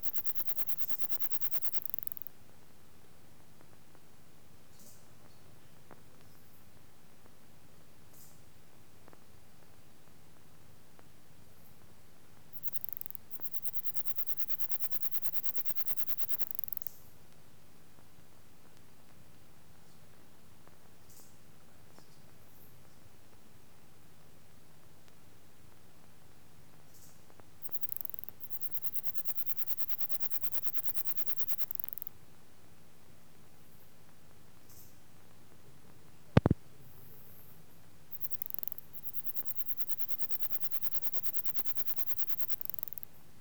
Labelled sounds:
Platycleis affinis
- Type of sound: calling song